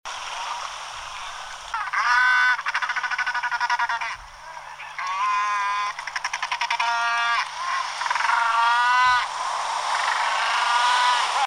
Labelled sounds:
Royal Penguin (Eudyptes schlegeli)
- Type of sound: colony
- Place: Macquarie Island, Australia
- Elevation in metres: 10
- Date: 2000-11-29